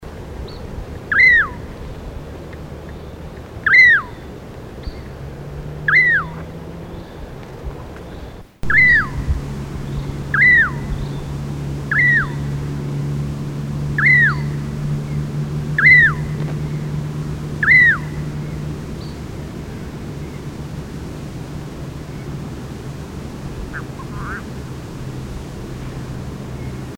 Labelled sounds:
Anthony's Nightjar (Nyctidromus anthonyi)
- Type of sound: song
- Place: Guayas: 3 km E Pacoa Beach, Ecuador
- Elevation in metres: 10
- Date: 1992-03-03 18:35